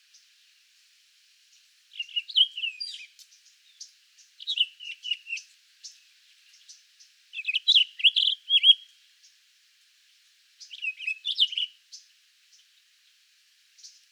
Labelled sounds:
Townsend's Solitaire (Myadestes townsendi)
- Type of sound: song